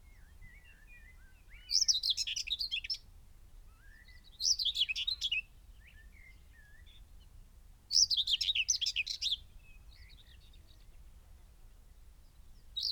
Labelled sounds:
Common Whitethroat (Curruca communis)
- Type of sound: song